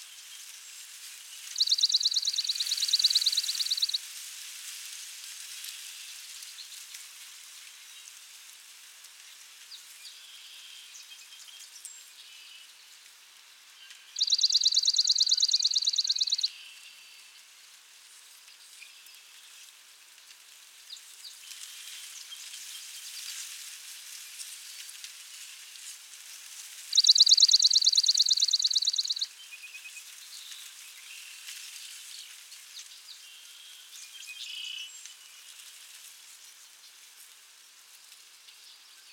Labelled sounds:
Swamp Sparrow (Melospiza georgiana)
- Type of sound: song